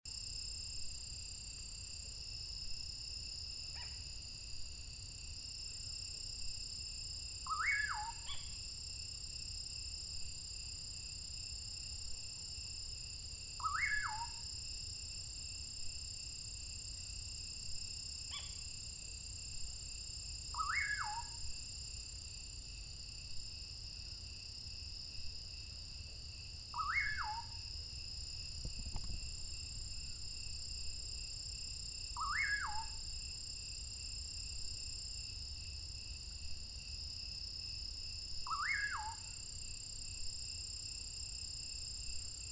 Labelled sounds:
Pauraque (Nyctidromus albicollis)
- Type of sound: song
- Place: Establecimiento Los Picazos, Tres Marias, Formosa, Argentina
- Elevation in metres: 60
- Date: 2011-08-06 19:40